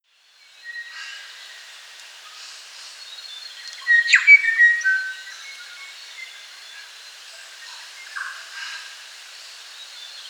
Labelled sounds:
New Zealand Bellbird (Anthornis melanura)
- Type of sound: song
- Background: Tui (Prosthemadera novaeseelandiae)
- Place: Pukeatua, Waipa District, Waikato, New Zealand
- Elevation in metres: 460
- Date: 2016-12-14 06:30
- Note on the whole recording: All Bellbirds in this locality seemed to sing the same ditty. Filtered to remove wind roar in trees